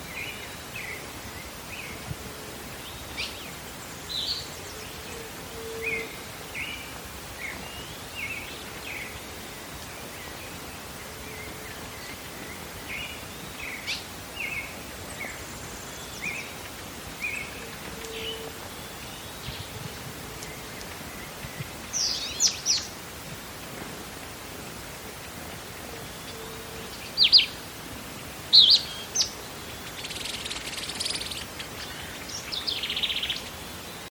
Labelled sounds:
Greenish Elaenia (Myiopagis viridicata)
- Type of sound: calls